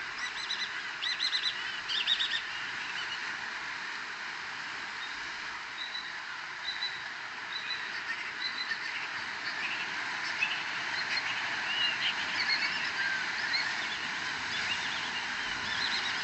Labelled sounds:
Barolo Shearwater (Puffinus baroli)